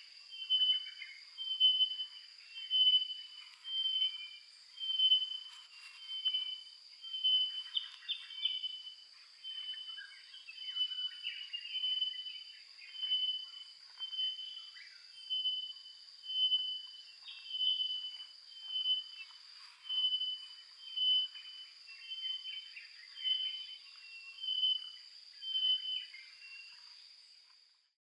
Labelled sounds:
Black-faced Rufous Warbler (Bathmocercus rufus)
- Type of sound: song